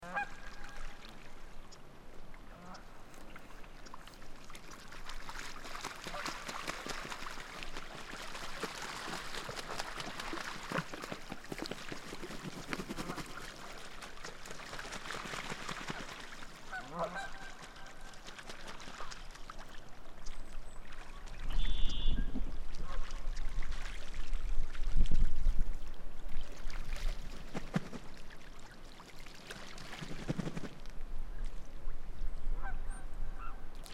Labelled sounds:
Canada Goose (Branta canadensis)
- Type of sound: bathing sounds, call
- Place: Rocky Point Bird Observatory, Metchosin, Vancouver Island, BC, Canada
- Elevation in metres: 0
- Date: 2012-10-18 07:43